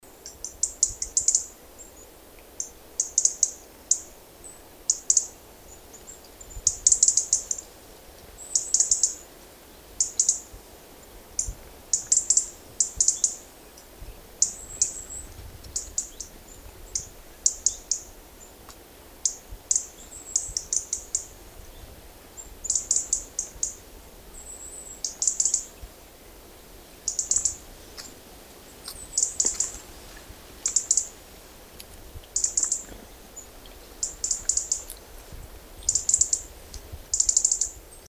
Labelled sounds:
European Robin (Erithacus rubecula)
- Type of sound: call
- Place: Furnes, Hosbjor, county of Hedmark, Norway
- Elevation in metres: 540
- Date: 2012-09-20